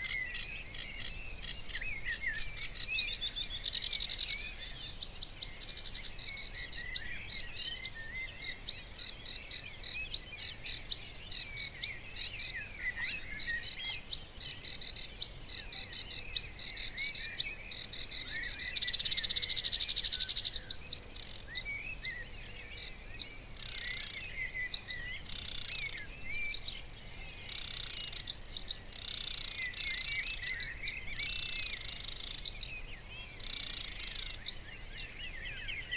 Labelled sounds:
Sedge Warbler (Acrocephalus schoenobaenus)
- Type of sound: song